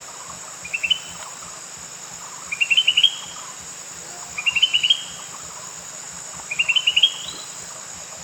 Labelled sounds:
Spectacled Bulbul (Ixodia erythropthalmos)
- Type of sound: call
- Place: Tapan Road, West Sumatra, Sumatra, Indonesia
- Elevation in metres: 1100
- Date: 2009-08-31
- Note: Song/call of an unknown Bulbul, sounds very distinctive. Does anybody recognize this?